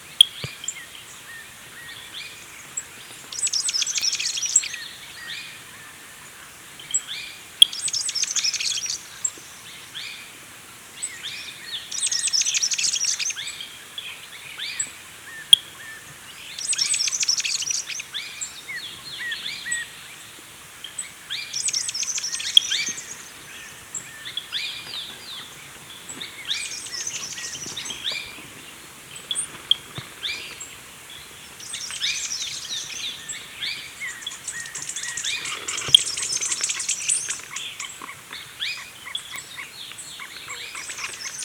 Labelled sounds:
Black Flowerpiercer (Diglossa humeralis)
- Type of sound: song